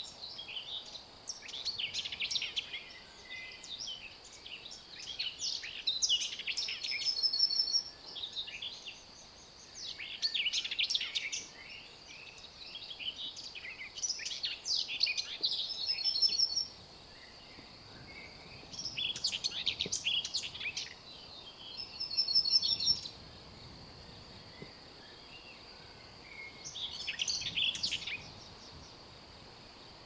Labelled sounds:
Common Whitethroat (Curruca communis)